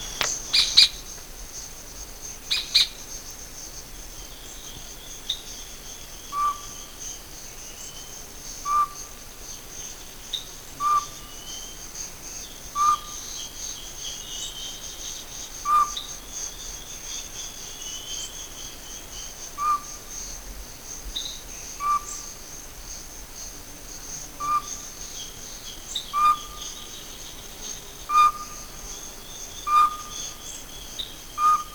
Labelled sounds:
Rusty-belted Tapaculo (Liosceles thoracicus)